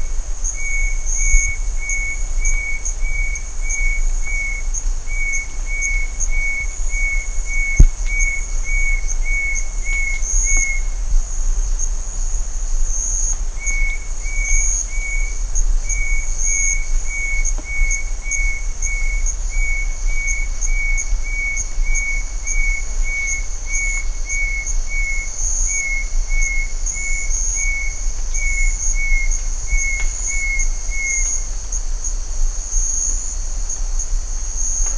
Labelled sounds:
Rondonia Bushbird (Clytoctantes atrogularis)
- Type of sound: song